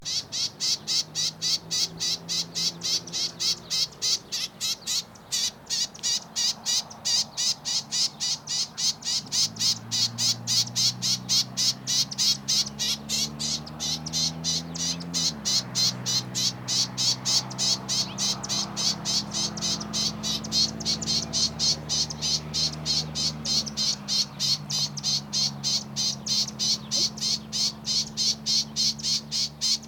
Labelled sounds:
Bell's Vireo (Vireo bellii)
- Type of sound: alarm call
- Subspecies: arizonae
- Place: Bahía de Kino, Sonora, Mexico
- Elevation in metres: 0
- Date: 2013-03-31 18:00
- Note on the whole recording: Bird was vocalizing from Sweet Mangroves close to Punta San Ignacio